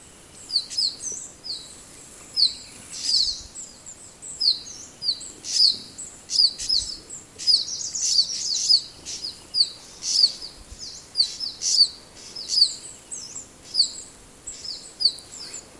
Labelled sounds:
Grey Bush Chat (Saxicola ferreus)
- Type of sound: call
- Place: San Ju, Doi Lang, Fang, Chiangmai, Thailand
- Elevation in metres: 1700
- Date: 2021-02-04 07:30